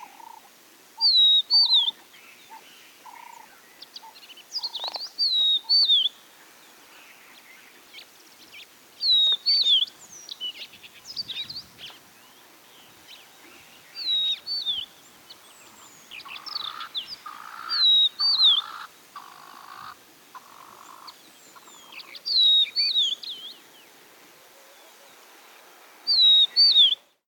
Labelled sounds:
Rufous-naped Lark (Mirafra africana)
- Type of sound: song